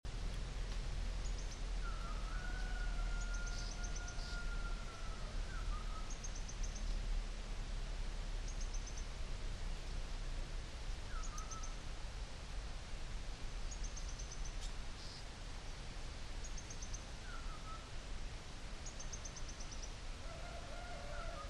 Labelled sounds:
Streak-breasted Scimitar Babbler (Pomatorhinus ruficollis)
- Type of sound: song
- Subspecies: eidos
- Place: Leshan Shi, Sichuan Sheng, China
- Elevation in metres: 500
- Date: 2016-06-11 07:00